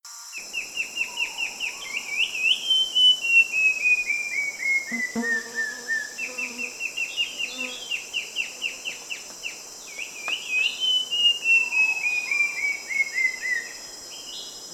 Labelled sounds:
Rufous-crowned Babbler (Malacopteron magnum)
- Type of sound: song
- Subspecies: magnum
- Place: Sarawak; Sri Aman Division, Batang Ai National Park, Lubang Baya field station, Malaysia
- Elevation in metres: 150
- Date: 2017-10-03 08:00
- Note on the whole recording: primary forest canopy Field Number: SWK2017 JRS 106